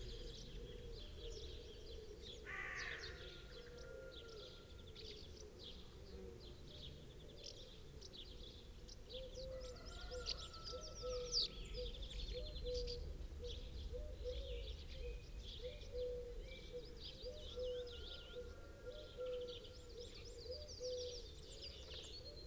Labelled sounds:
Common House Martin (Delichon urbicum)
- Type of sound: flight call